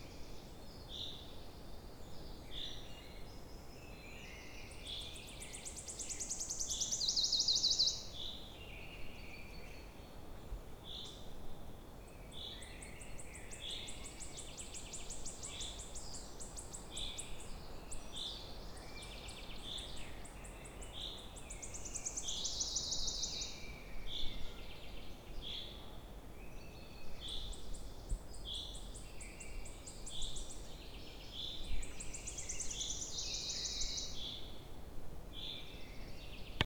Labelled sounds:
Wood Warbler (Phylloscopus sibilatrix)